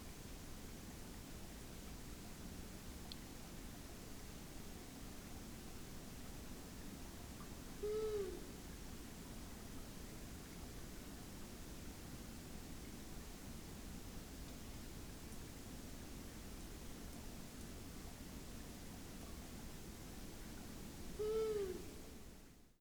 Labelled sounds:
Long-eared Owl (Asio otus)
- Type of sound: song